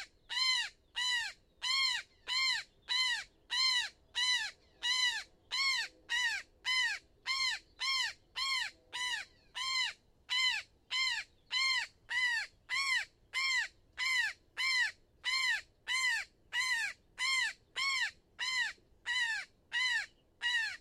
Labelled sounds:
Brown Jay (Psilorhinus morio)
- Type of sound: call